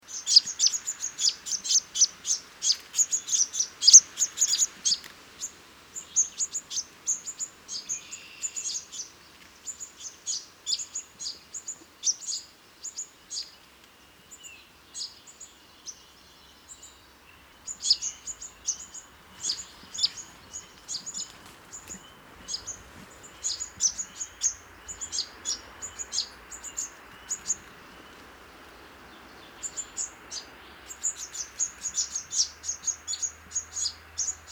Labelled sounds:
Magnolia Warbler (Setophaga magnolia)
- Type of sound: call
- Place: Goshen, Hampshire Co., Massachusetts, United States
- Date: 2010-05-16 08:00